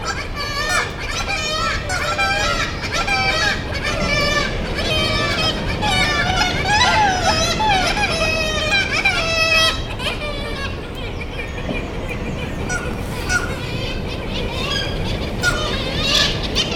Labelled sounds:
Black-legged Kittiwake (Rissa tridactyla)